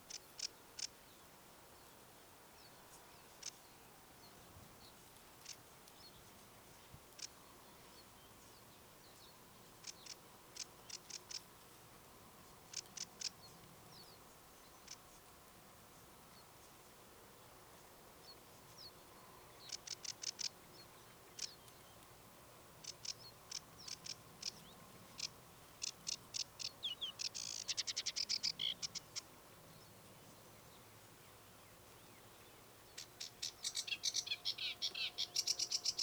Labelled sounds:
Sedge Warbler (Acrocephalus schoenobaenus)